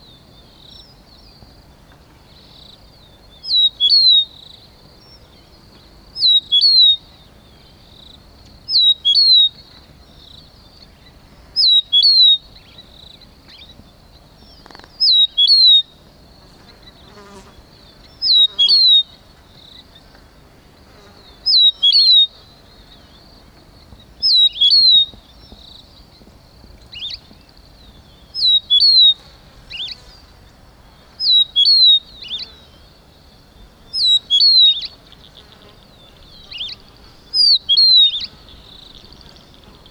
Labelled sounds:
Rufous-naped Lark (Mirafra africana)
- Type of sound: song